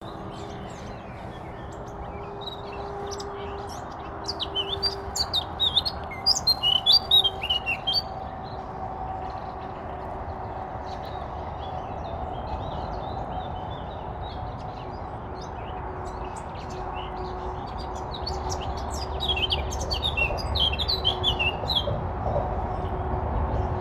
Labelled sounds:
Eurasian Blackcap (Sylvia atricapilla)
- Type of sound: song
- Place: Rozvadiv, Mykolaivs'kyi district, Lviv Oblast, Ukraine
- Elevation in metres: 240
- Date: 2020-05-25 21:00